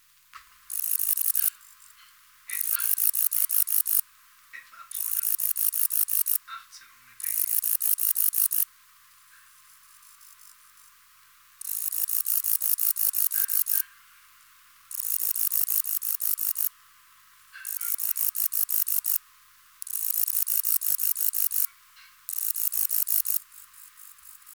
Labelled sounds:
Bicolorana bicolor
- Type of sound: calling song
- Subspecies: bicolor
- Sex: male
- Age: adult
- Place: Baden-Wuerttemberg, Isteiner Klotz bei Kleinkems, Germany
- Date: 1978-09-06
- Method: studio recording
- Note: Filename: mebi7811.wav; tape no.: U4